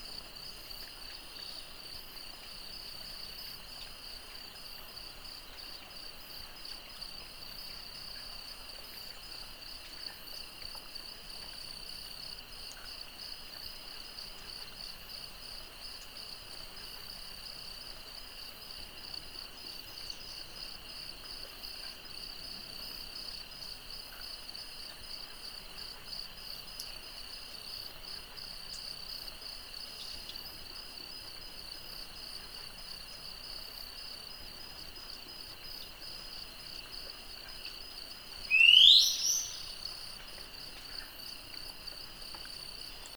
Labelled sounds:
Chestnut-capped Piha (Lipaugus weberi)
- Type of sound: song